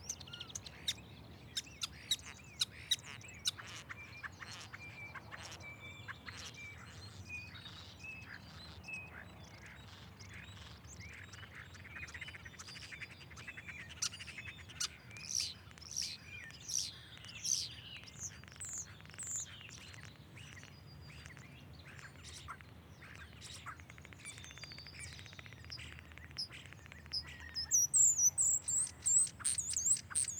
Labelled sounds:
Common Starling (Sturnus vulgaris)
- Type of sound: song